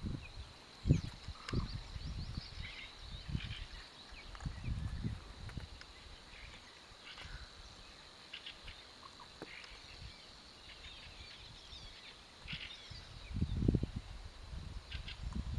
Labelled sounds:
Fieldfare (Turdus pilaris)
- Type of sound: song